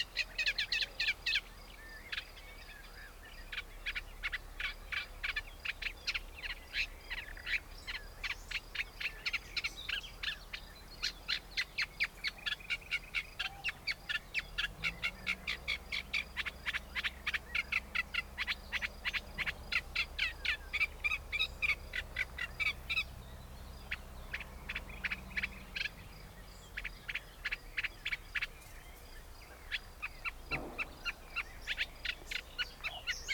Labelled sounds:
Eurasian Reed Warbler (Acrocephalus scirpaceus)
- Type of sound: song